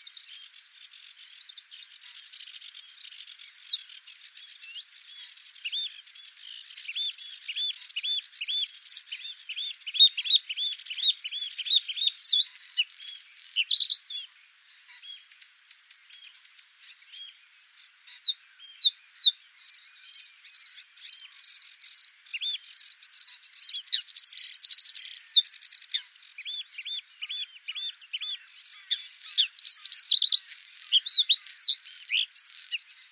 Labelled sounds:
Bluethroat (Luscinia svecica)
- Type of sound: song